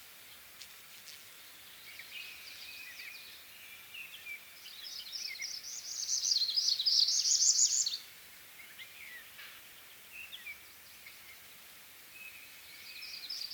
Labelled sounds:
Northern Parula (Setophaga americana)
- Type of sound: song